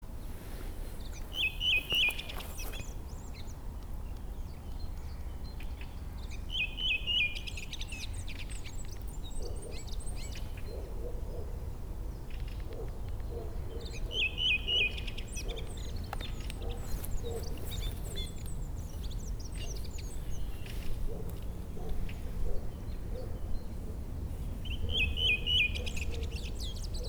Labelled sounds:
Redwing (Turdus iliacus)
- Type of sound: song
- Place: Noyabrsk, Gorod Noyabr'sk, Yamalo-Nenetskiy, Russian Federation
- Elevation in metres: 100
- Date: 2018-06-03 11:30